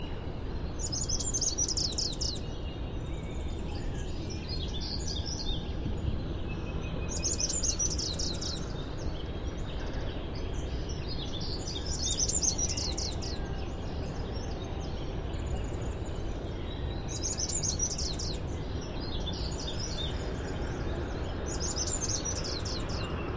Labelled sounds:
Cinnamon-bellied Flowerpiercer (Diglossa baritula)
- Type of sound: song
- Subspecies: baritula
- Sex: male
- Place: Lomas de Tecamachalco, Mexico DF, Mexico
- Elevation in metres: 2400
- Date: 2016-03-05 06:30